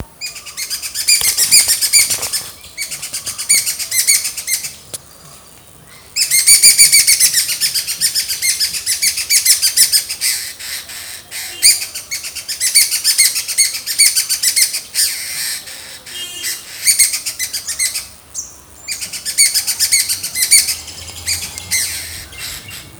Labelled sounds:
Jungle Babbler (Argya striata)
- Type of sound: alarm call
- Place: Kunnam, Mavelikara, Alappuzha, India
- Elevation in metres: 25
- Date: 2016-04-14 08:30